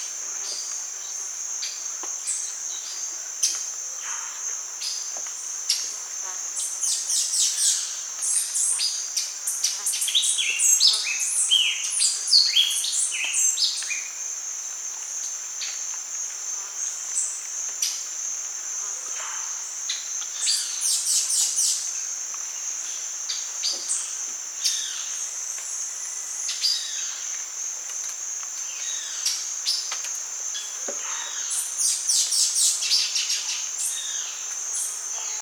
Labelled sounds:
Grey-headed Tanager (Eucometis penicillata)